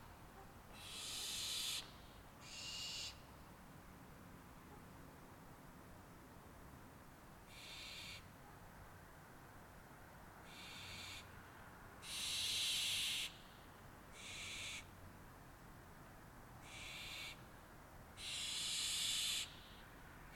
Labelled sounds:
Western Barn Owl (Tyto alba)